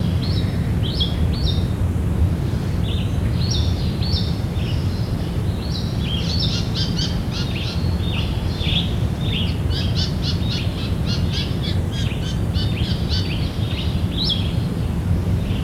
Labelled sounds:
Micronesian Myzomela (Myzomela rubratra)
- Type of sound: dawn chorus
- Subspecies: rubratra
- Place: Pacific Tree Lodge, Mangroves, Kosrae, Federated States of Micronesia, Micronesia
- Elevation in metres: 5
- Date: 2008-10-08 5:15